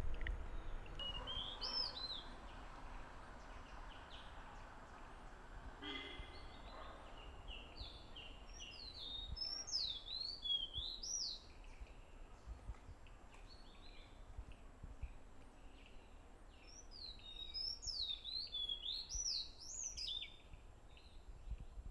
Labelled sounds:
White-bellied Blue Robin (Sholicola albiventris)
- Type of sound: song